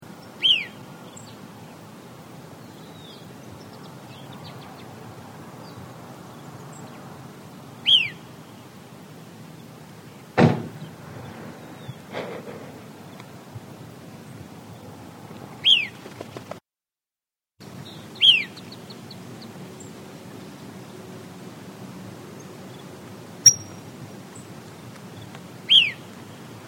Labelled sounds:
White-crested Elaenia (Elaenia albiceps)
- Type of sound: call
- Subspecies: modesta
- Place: Tile, Chile
- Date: 1997-11-20 8:58
- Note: Or are these calls also made by the Finch?